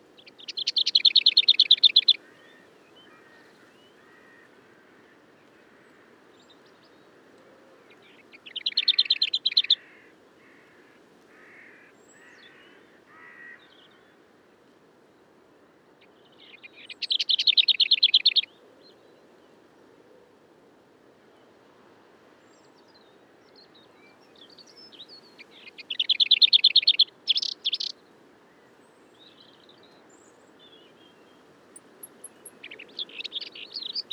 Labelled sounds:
Lesser Whitethroat (Curruca curruca)
- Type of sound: song